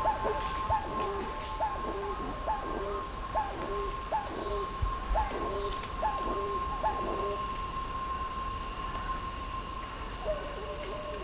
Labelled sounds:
Spix's Guan (Penelope jacquacu)
- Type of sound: call